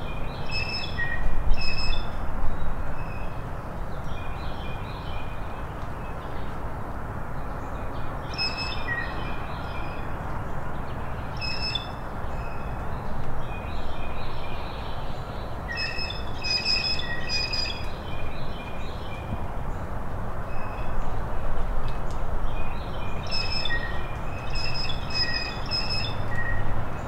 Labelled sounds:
Blue Jay (Cyanocitta cristata)
- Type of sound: call